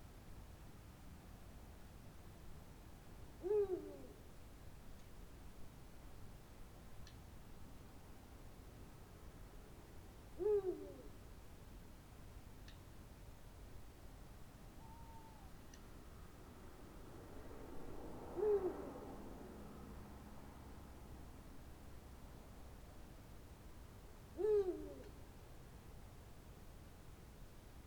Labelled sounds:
Eurasian Eagle-Owl (Bubo bubo)
- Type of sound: song